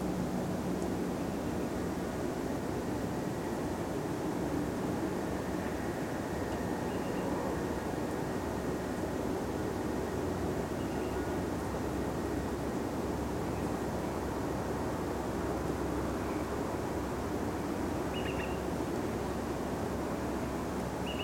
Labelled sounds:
Eurasian Whimbrel (Numenius phaeopus)
- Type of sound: nocturnal flight call
- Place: Dunkerque, Nord, Hauts-de-France, France
- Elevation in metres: 10
- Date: 2021-04-08 21:24